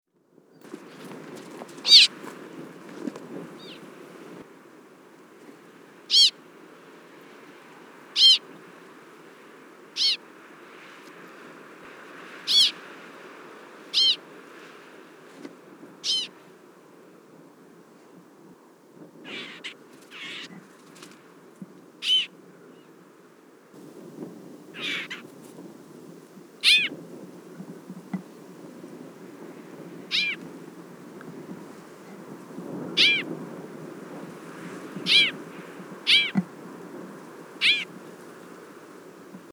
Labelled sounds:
White-winged Snowfinch (Montifringilla nivalis)
- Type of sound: call
- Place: Çamardı, Nigde, Turkey
- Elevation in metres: 3500
- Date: 2000-05-08